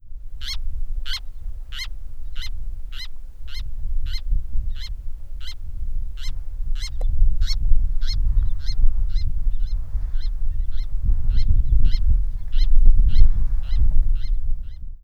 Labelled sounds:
Saunders's Tern (Sternula saundersi)
- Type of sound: flight call
- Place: Sharma, Duba, Tabuk Province, Saudi Arabia
- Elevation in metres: 0
- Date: 2023-03-22 09:30